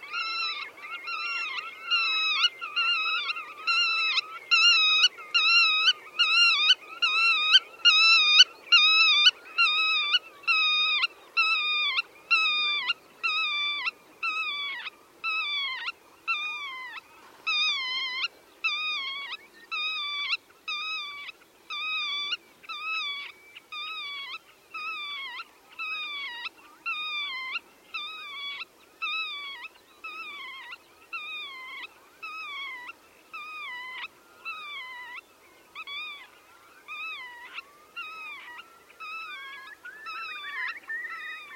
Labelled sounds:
Black-tailed Godwit (Limosa limosa)
- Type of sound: song